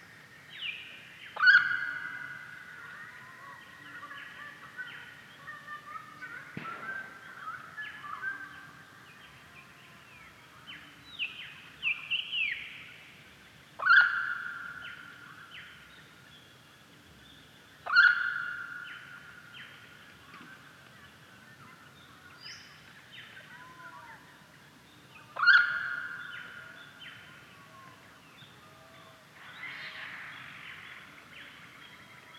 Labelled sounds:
Noisy Friarbird (Philemon corniculatus)